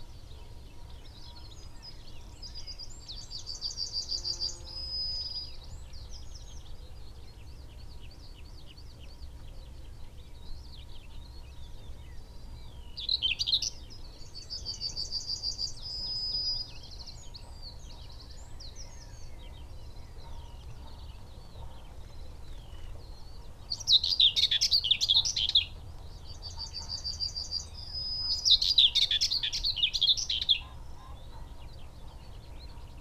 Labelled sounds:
Common Chiffchaff (Phylloscopus collybita)